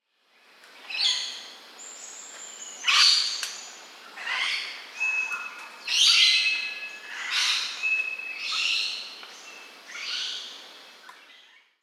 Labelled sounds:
Rainbow Lorikeet (Trichoglossus moluccanus)
- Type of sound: call
- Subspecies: moluccanus
- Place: Australia-, Australia
- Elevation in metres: 550
- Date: 2017-01-19 07:30